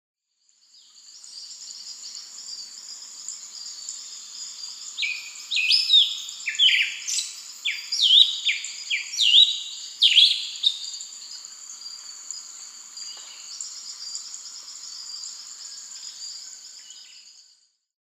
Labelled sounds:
Yellow-legged Thrush (Turdus flavipes)
- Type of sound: song
- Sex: male
- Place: Paraibuna, São Paulo, Brazil
- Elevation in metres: 800
- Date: 2013-10-12 10:00